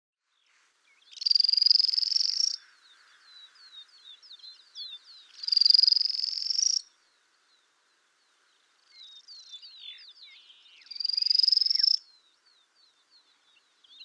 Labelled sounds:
Austral Canastero (Asthenes anthoides)